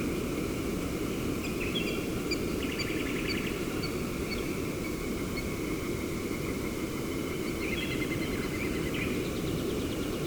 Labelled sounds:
Little Grebe (Tachybaptus ruficollis)
- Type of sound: call, flight call
- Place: Chaon, Loir-et-Cher, Centre-Val de Loire, France
- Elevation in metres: 140
- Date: 2021-04-25 00:30